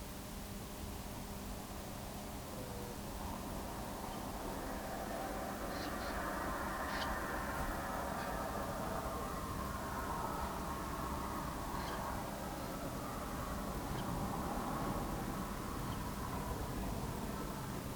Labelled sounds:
Common Snipe (Gallinago gallinago)
- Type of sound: nocturnal flight call
- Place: Dosolo (near Villastrada), Provincia di Mantova, Lombardia, Italy
- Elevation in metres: 20
- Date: 2021-03-21 19:12